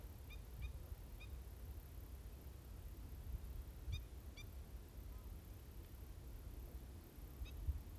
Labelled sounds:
Black-winged Stilt (Himantopus himantopus)
- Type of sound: call
- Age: adult
- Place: Boston District (near Wyberton), Lincolnshire, England, United Kingdom
- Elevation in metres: 0
- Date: 2023-08-16 07:30
- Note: Calls from adult on lagoon (three other birds nearby)